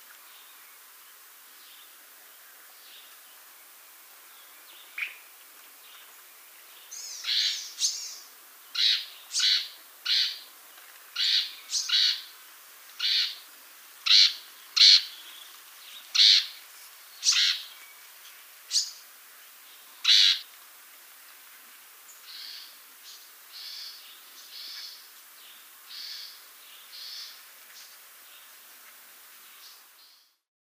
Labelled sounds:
Bewick's Wren (Thryomanes bewickii)
- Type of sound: call